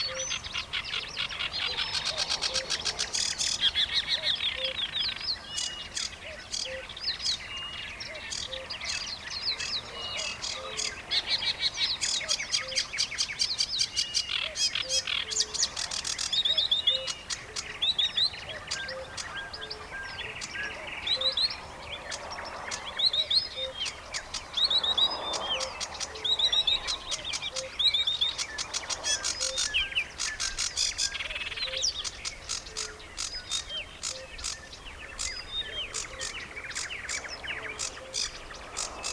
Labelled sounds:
Sedge Warbler (Acrocephalus schoenobaenus)
- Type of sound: song